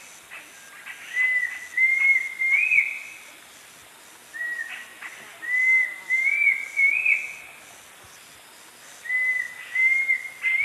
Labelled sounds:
Cinnamon Attila (Attila cinnamomeus)